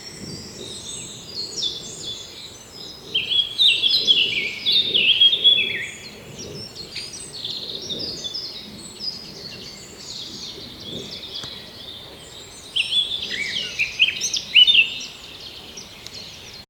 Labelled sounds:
Eurasian Blackcap (Sylvia atricapilla)
- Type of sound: song